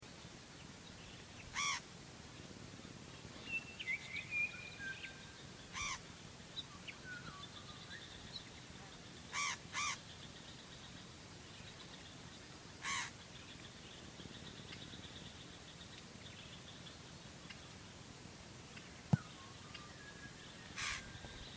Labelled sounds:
White-plumed Honeyeater (Ptilotula penicillata)
- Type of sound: call
- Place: Western Hamersley Range, WA, Australia
- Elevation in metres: 380
- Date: 2012-05-06 10:22
- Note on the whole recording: Several birds responding to pishing